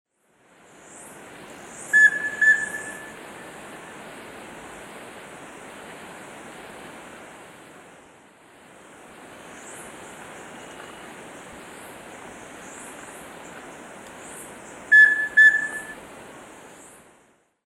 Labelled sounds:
Rufous-breasted Antthrush (Formicarius rufipectus)
- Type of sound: song
- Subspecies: thoracicus
- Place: Napo: Volcán Sumaco, Ecuador
- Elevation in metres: 1700